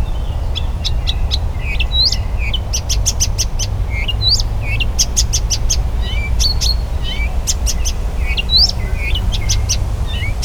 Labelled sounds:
Blyth's Reed Warbler (Acrocephalus dumetorum)
- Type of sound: song